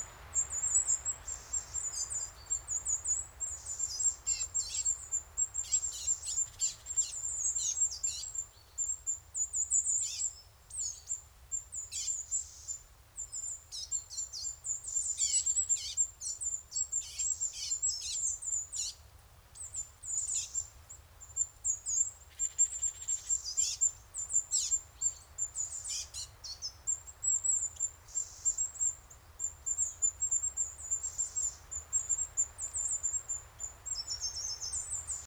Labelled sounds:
Coal Tit (Periparus ater)